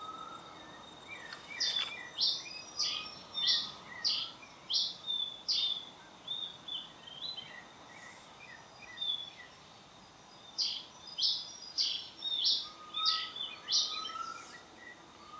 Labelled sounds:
Red Pileated Finch (Coryphospingus cucullatus)
- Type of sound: song
- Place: Parque Estadual Altamiro de Moura Pacheco, Goianápolis, Goiás, Brazil
- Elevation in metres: 800
- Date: 2022-11-05 5:23